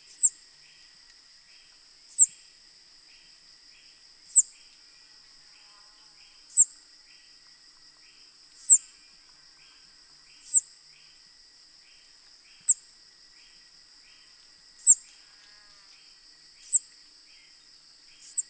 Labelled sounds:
Purple Honeycreeper (Cyanerpes caeruleus)
- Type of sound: song?